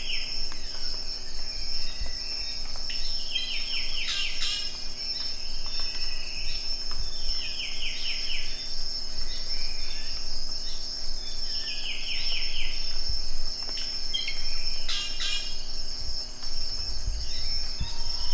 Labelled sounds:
Hair-crested Drongo (Dicrurus hottentottus)
- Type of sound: call